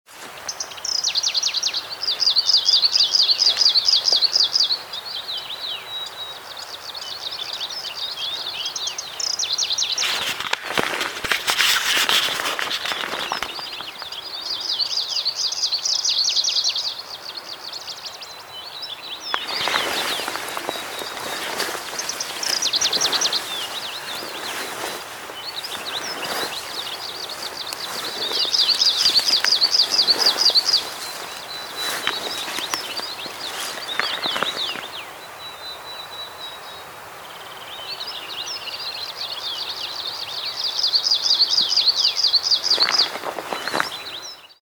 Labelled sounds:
Kamchatka Leaf Warbler (Phylloscopus examinandus)
- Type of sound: song
- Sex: male
- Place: Ust-Bolsheretsky District, Kamchatka Krai, Russian Federation
- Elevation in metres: 200
- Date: 2019-06-28 06:00